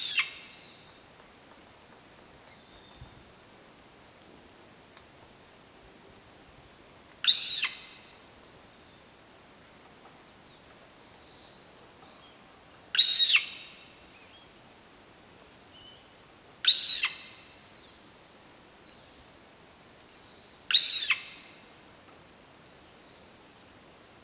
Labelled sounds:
Black Woodpecker (Dryocopus martius)